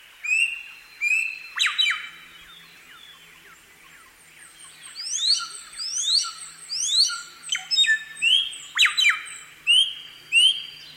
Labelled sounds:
Bare-throated Whistler (Pachycephala nudigula)
- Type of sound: song